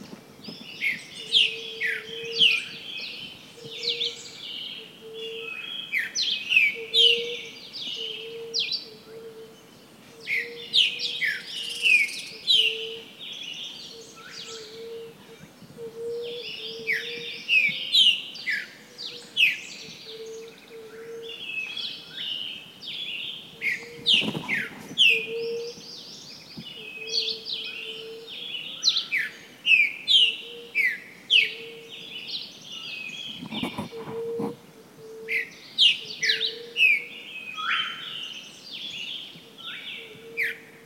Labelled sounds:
Streaked Saltator (Saltator striatipectus)
- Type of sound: song